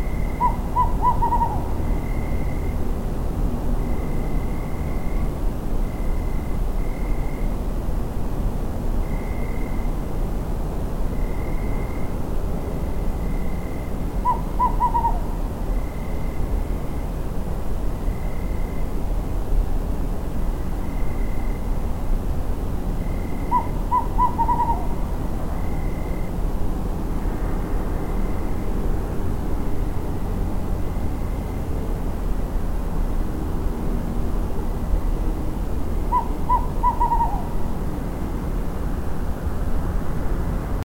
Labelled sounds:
Western Screech Owl (Megascops kennicottii)
- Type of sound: song